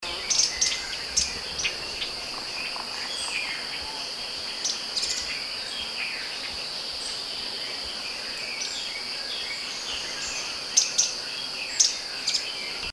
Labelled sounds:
White-bellied Crested Flycatcher (Elminia albiventris)
- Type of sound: call, song
- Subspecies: albiventris
- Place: Mount Oku, Bamenda Highlands, Cameroon
- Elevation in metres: 2300
- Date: 2012-04-05 14:00
- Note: could be the same pair as the ones in XC99777 but seen on a different trail on the way down the mountain later in the afternoon